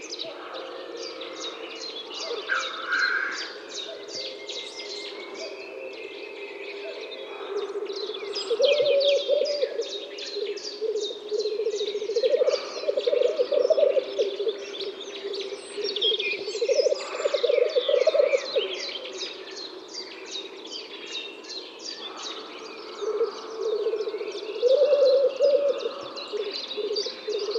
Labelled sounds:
Black Grouse (Lyrurus tetrix)
- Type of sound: song